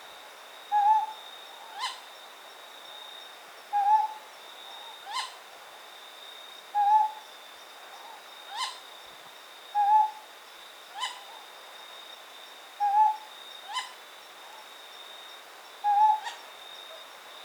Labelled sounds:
Ryukyu Scops Owl (Otus elegans)
- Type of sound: song